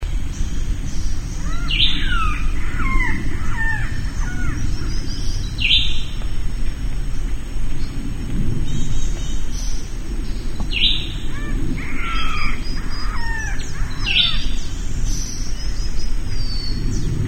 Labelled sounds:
Raffles's Malkoha (Rhinortha chlorophaea)
- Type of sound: call
- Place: Johor, Panti Forest Reserve, Ridge Trail, Malaysia
- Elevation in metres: 70
- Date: 2010-10-25 10:51
- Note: Single bird, 6m up the tree in tangles